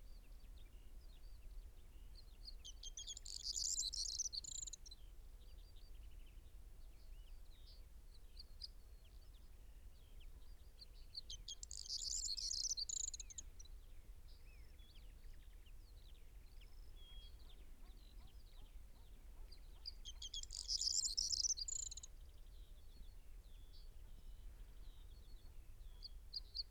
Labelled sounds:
Corn Bunting (Emberiza calandra)
- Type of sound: song